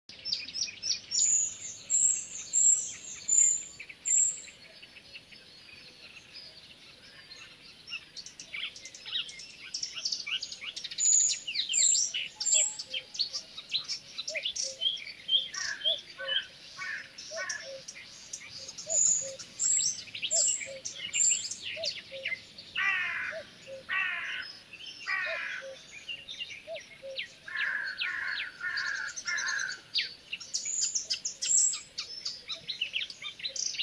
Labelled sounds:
Eurasian Treecreeper (Certhia familiaris)
- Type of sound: call
- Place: Oder-Spree (near Tauche), Brandenburg, Germany
- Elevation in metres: 50
- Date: 2015-05-25 04:45